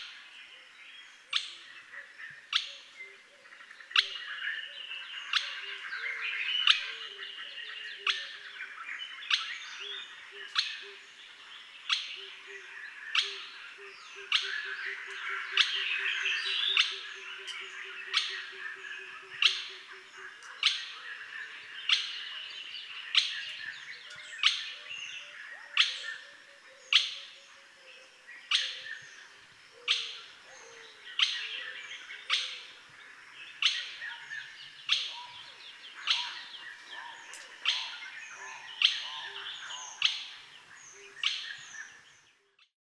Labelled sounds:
African Goshawk (Accipiter tachiro)
- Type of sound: call